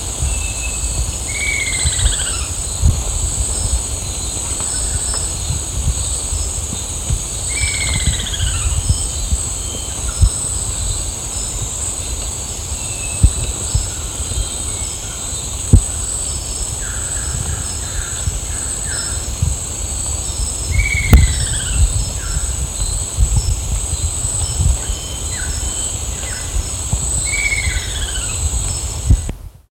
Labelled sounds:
Spot-crowned Antvireo (Dysithamnus puncticeps)
- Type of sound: call